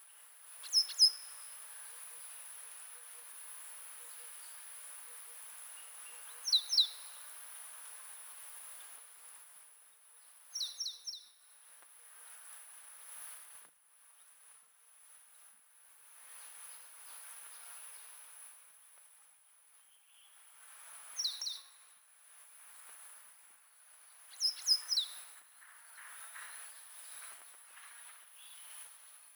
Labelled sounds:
African Pied Wagtail (Motacilla aguimp)
- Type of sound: song
- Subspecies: vidua
- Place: Lagune SW Ouidah, Atlantique, Benin
- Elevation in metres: 10
- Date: 2018-12-01 09:00
- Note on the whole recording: Pair on top of roof, probably only male vocalising